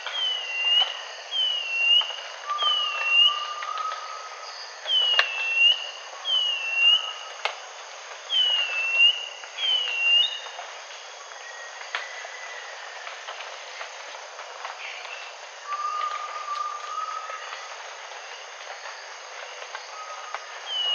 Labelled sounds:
Cinereous Mourner (Laniocera hypopyrra)
- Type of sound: song